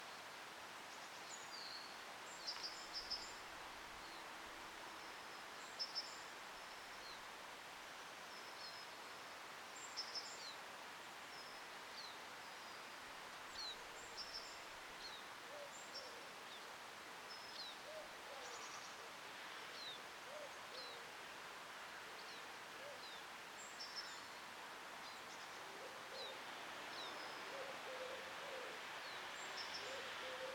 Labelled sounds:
Eurasian Siskin (Spinus spinus)
- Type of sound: call, flight call
- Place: Great Britain (near Wallington), Greater London, England, United Kingdom
- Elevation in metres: 80
- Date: 2020-09-11 06:55
- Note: Slightly modified with High Pass Filter and amplified. Recorded using Tascam DR-05x recorder and a Depusheng Shotgun Microphone from my suburban, South London garden, in an early autumn where Siskin numbers already seem to be extremely high